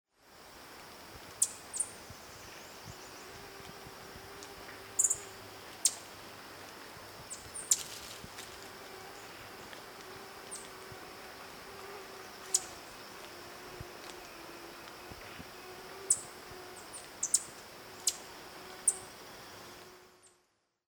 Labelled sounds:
Ashy-throated Bush Tanager (Chlorospingus canigularis)
- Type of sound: call
- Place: Pichincha, Ecuador
- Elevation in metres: 1100
- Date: 2008-07-23 09:15
- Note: Calls given while foraging at forest edge